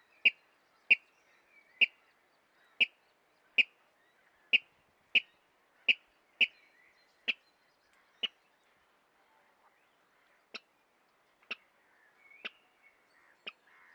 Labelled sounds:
Water Rail (Rallus aquaticus)
- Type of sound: song